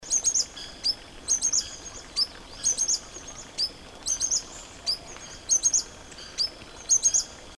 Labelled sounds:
Scale-throated Hermit (Phaethornis eurynome)
- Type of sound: song
- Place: Caieiras, SP, Brazil
- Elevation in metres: 760